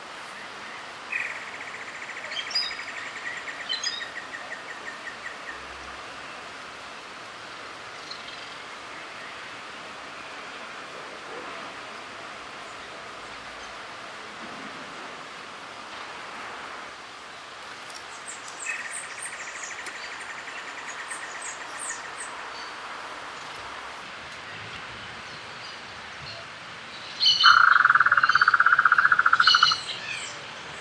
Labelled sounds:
Great Antshrike (Taraba major)
- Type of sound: call
- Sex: male
- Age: adult
- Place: Caldas Novas, Caldas Novas, Goiás, Brazil
- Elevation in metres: 700
- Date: 2022-08-26 7:29